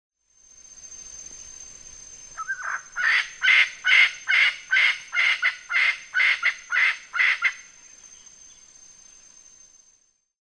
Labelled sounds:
Handsome Spurfowl (Pternistis nobilis)
- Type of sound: call
- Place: Ruhija, Bwindi Impenetrable Forest, Kisoro, Western Region, Uganda
- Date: 2022-06-29 10:00